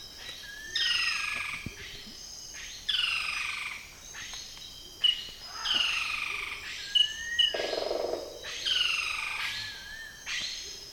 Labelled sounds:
Olive-backed Foliage-gleaner (Automolus infuscatus)